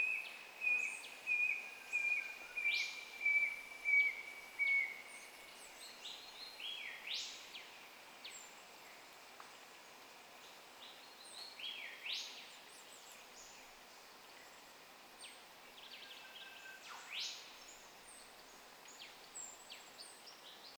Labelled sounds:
Brush Cuckoo (Cacomantis variolosus)
- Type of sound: call